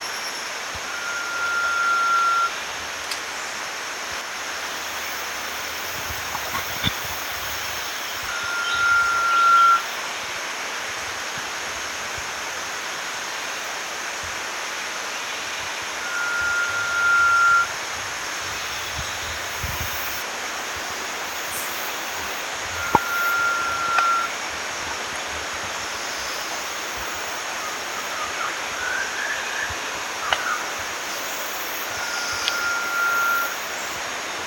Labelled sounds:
Blue-banded Pitta (Erythropitta arquata)
- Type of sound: song
- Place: Poring Hot Springs, Sabah, Borneo, Malaysia
- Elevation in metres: 800
- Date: 2009-07-28 09:26